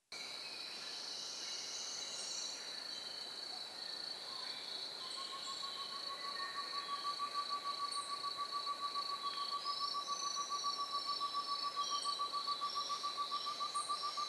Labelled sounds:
Schwartz's Antthrush (Chamaeza turdina)
- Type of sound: song
- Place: Río Gazaunta cuenca alta, Miralindo, Medina, Cundinamarca, Colombia
- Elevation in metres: 1200
- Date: 1997-11-01